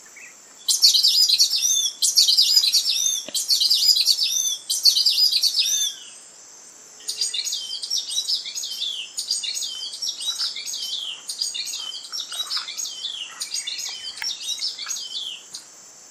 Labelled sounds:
Magpie Tanager (Cissopis leverianus)
- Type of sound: song
- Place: Nerópolis, Goiás-Fundação Paulo de Tarso, Brazil
- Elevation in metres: 850
- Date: 2021-05-27 15:40